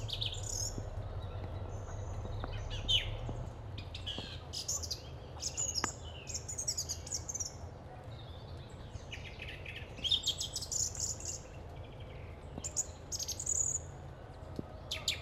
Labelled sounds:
Song Thrush (Turdus philomelos)
- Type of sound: song